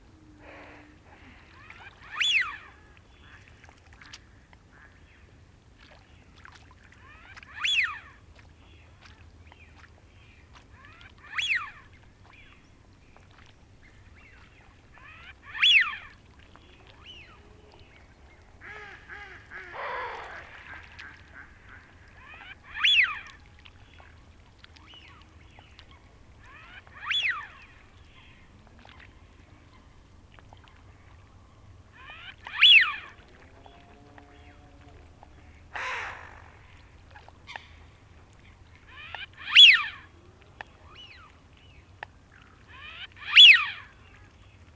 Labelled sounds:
Eurasian Wigeon (Mareca penelope)
- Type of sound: call